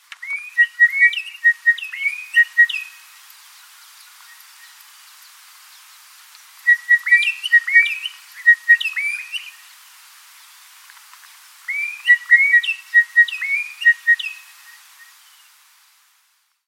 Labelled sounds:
Bokmakierie (Telophorus zeylonus)
- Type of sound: duet
- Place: Shaw Park, Bathurst District, Eastern Cape, South Africa
- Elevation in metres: 70
- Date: 2017-02-03 06:41